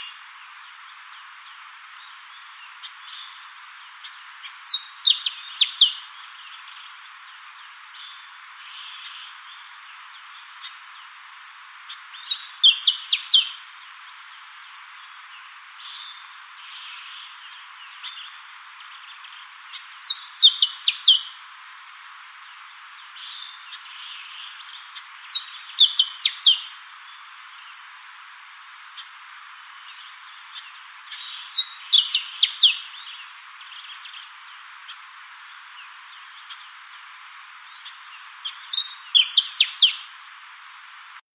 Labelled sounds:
Grey Sunbird (Cyanomitra veroxii)
- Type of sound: call